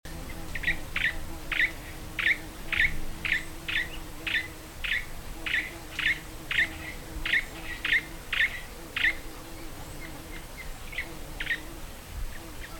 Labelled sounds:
Southern White-fringed Antwren (Formicivora grisea)